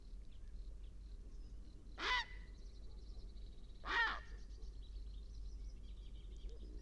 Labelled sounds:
Grey Heron (Ardea cinerea)
- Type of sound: nocturnal flight call
- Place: Tacumshin Lake (East End), County Wexford, Ireland
- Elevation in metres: 0
- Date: 2022-07-09 02:00